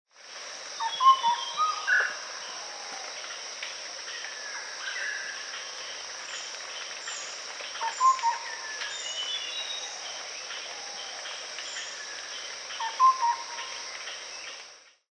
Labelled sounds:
Sri Lanka Scimitar Babbler (Pomatorhinus melanurus)
- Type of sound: song
- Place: Kudawa area, Sri Lanka
- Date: 2016-04-01 7:00